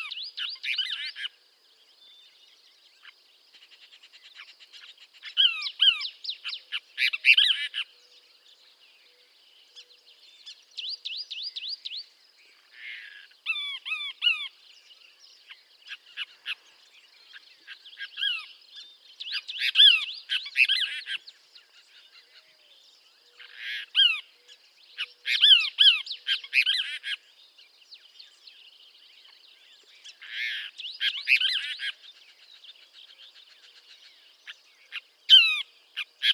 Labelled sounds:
Cassin's Kingbird (Tyrannus vociferans)
- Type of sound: dawn song